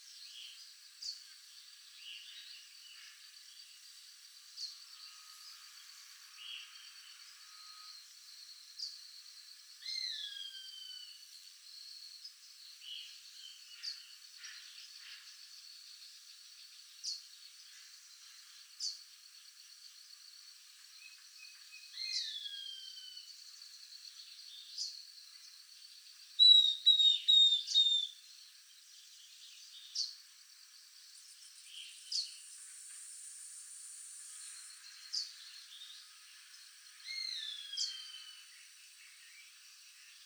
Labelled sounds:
Northern Beardless Tyrannulet (Camptostoma imberbe)